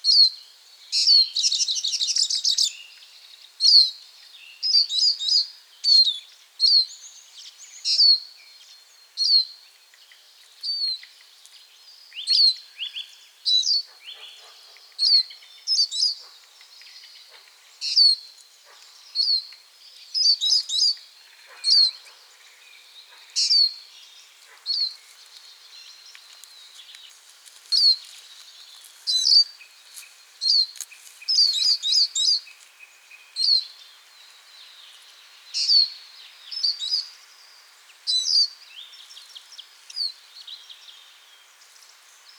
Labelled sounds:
Eurasian Siskin (Spinus spinus)
- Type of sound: song
- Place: Włodawa, włodawski, lubelskie, Poland
- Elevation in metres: 170
- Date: 2019-03-19 09:00